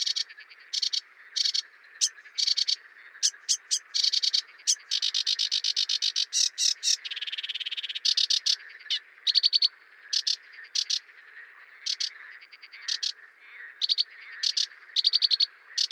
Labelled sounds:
Sedge Warbler (Acrocephalus schoenobaenus)
- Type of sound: song